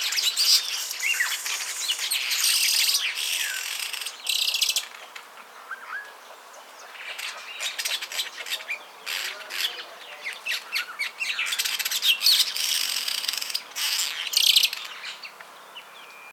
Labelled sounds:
Village Weaver (Ploceus cucullatus)
- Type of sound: song